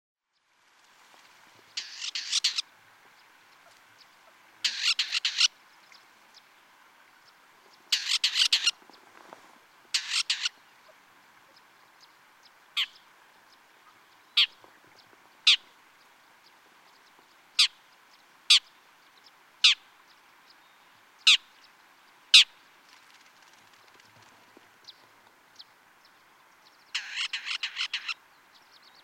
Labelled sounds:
Grey-backed Shrike (Lanius tephronotus)
- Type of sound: call, song
- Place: Kanda Shan pass, Nangqian, Qinghai, China
- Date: 2019-07-13 09:30
- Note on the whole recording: Call and subsong